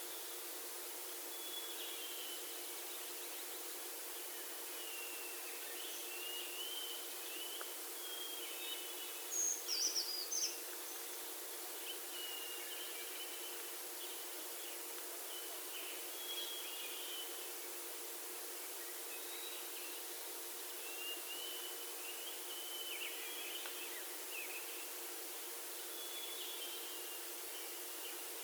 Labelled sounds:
Brown Creeper (Certhia americana)
- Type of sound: song